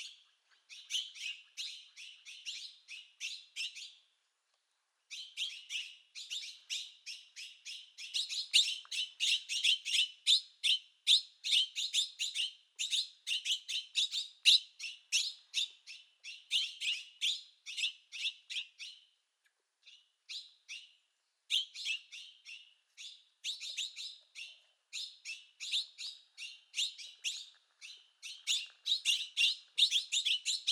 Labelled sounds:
Mexican Jay (Aphelocoma wollweberi)
- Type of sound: call